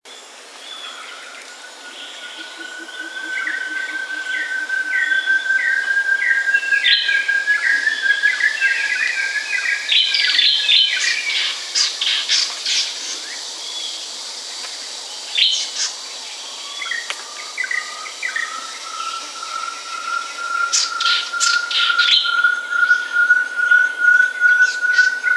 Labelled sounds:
Orange-necked Partridge (Arborophila davidi)
- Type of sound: duet, song
- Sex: male
- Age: adult
- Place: Gia Canh, Định Quán District, Dong Nai, Vietnam
- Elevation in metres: 130
- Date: 2023-03-24 08:00
- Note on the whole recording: Same as XC799460, XC799463, XC799464, XC799465, XC799466, XC799467